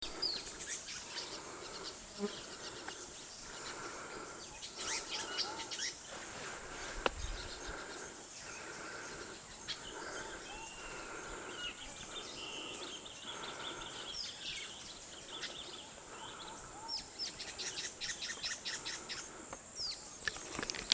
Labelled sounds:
Scarlet-rumped Tanager (Ramphocelus passerinii)
- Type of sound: song
- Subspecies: passerinii
- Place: El, Limon, Olancho Department, Honduras
- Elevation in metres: 200
- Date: 2017-02-07 09:00